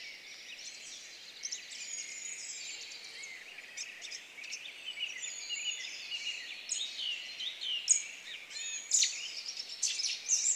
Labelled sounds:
Song Thrush (Turdus philomelos)
- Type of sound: song
- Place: Arrondissement de Lesparre-Médoc (near Grayan-et-l'Hôpital), Gironde, Nouvelle-Aquitaine, France
- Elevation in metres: 10
- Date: 2023-04-02 07:09